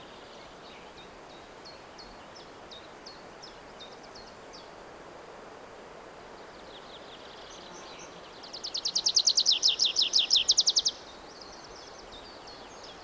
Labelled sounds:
Tree Pipit (Anthus trivialis)
- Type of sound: song